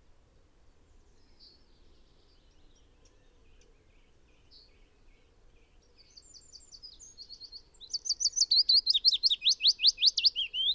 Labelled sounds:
Willow Warbler (Phylloscopus trochilus)
- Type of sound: song